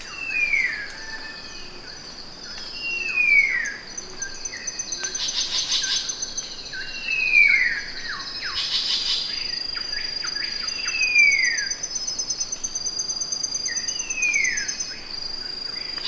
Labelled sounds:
Chestnut-bellied Monarch (Monarcha castaneiventris)
- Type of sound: song